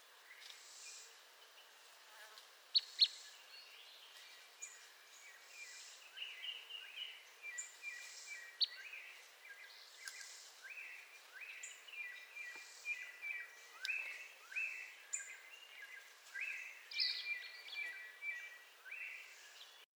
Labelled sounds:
Northern Tufted Flycatcher (Mitrephanes phaeocercus)
- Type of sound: call